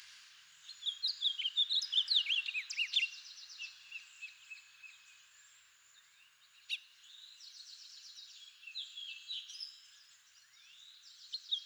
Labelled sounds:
House Finch (Haemorhous mexicanus)
- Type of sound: song
- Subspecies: roseipectus
- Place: MEX, Oax, oaxaca Jardin Botanico, Mexico
- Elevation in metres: 1600
- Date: 2021-03-28 07:00